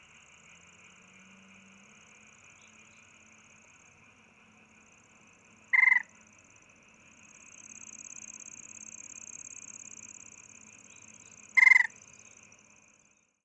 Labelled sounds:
Swinhoe's Rail (Coturnicops exquisitus)
- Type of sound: song